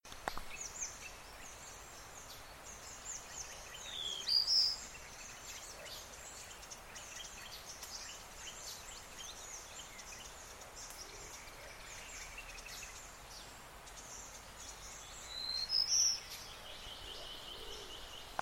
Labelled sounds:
Palawan Flycatcher (Ficedula platenae)
- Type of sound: song
- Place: Near Iwahig prison Palawan Philippines, Philippines
- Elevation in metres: 50
- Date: 2016-03-25 09:00